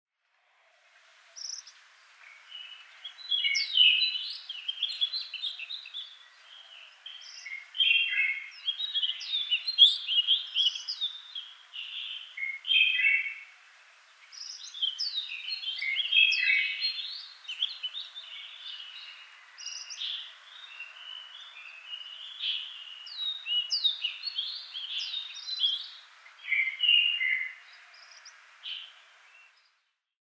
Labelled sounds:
Swinhoe's Minivet (Pericrocotus cantonensis)
- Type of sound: call
- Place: Tianlin Community, Shanghai, China
- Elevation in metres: 10
- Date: 2021-05-04 07:00